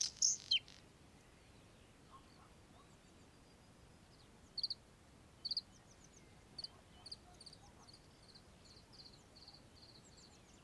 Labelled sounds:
Bluethroat (Luscinia svecica)
- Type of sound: song